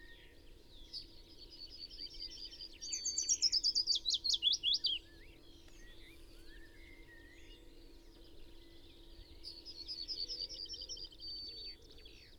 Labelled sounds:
Willow Warbler (Phylloscopus trochilus)
- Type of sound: song
- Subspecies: trochilus
- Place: Ryedale District, (near Helperthorpe), North Yorkshire, England, United Kingdom
- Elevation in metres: 80
- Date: 2019-06-02 06:03